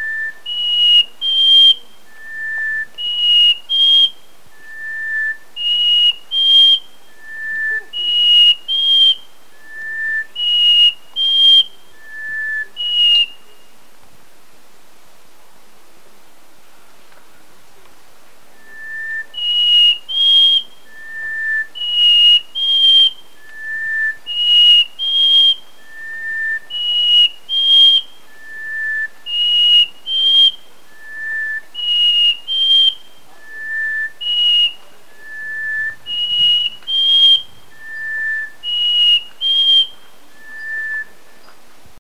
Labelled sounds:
Chestnut-breasted Wren (Cyphorhinus thoracicus)
- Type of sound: song